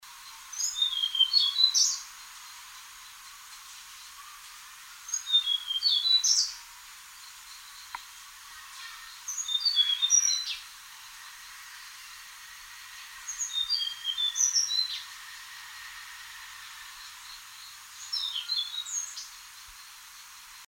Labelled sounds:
Tickell's Blue Flycatcher (Cyornis tickelliae)
- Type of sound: song
- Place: Terra Rosa, Chorao Island, North Goa, Goa, India
- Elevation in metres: 20
- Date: 2017-12-07 17:00